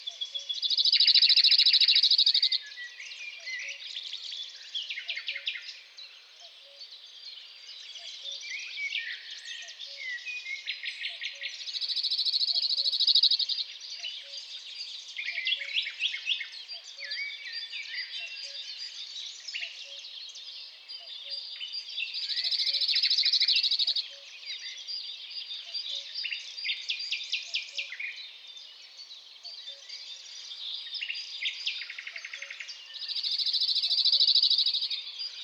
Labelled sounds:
Cirl Bunting (Emberiza cirlus)
- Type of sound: cicaded song, song
- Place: Fontainebleau, Seine-et-Marne, Île-de-France, France
- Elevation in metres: 130
- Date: 2020-05-18 06:00